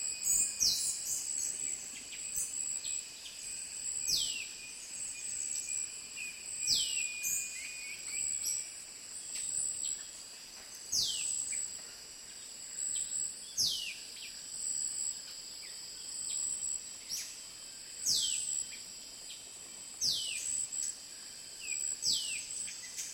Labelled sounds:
Fulvous Shrike-Tanager (Lanio fulvus)
- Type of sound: song